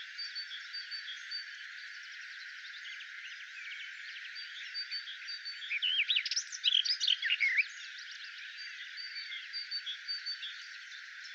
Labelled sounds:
Garden Warbler (Sylvia borin)
- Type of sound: song